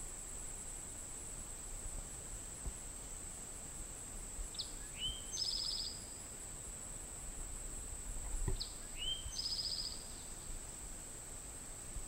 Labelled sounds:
Eastern Towhee (Pipilo erythrophthalmus)
- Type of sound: song